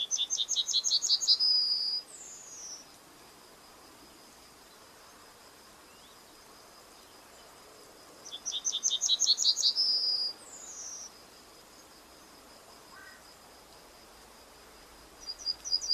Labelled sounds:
Yellowhammer (Emberiza citrinella)
- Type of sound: song